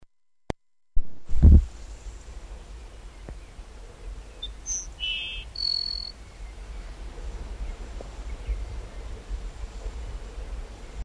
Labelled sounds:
Grassland Sparrow (Ammodramus humeralis)
- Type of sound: song
- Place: Pampas del Heath, Madre de Dios, Peru
- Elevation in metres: 200
- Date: 2004-07-10